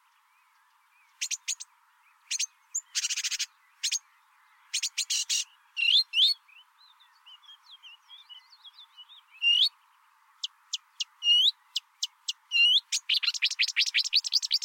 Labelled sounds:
Marsh Warbler (Acrocephalus palustris)
- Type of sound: song